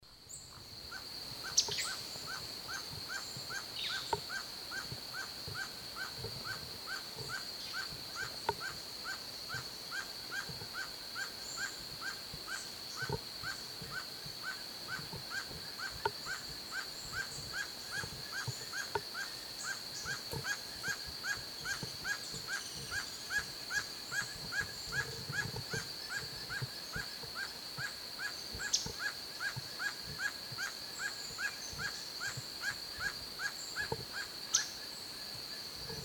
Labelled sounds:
Blue-throated Toucanet (Aulacorhynchus caeruleogularis)
- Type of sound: call
- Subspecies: caeruleogularis
- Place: Finca Hartmann, Santa Clara, Chiriqui province, Panama
- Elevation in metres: 1100
- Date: 2012-03-03